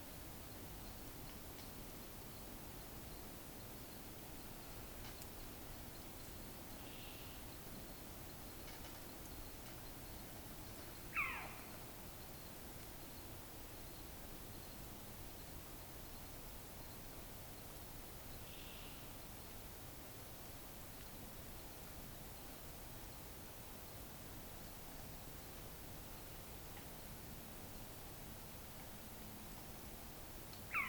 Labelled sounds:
Australian Owlet-nightjar (Aegotheles cristatus)
- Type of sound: call